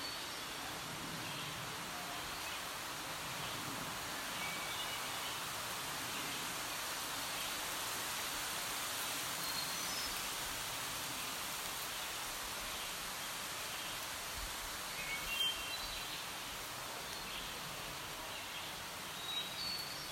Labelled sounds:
Hermit Thrush (Catharus guttatus)
- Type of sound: song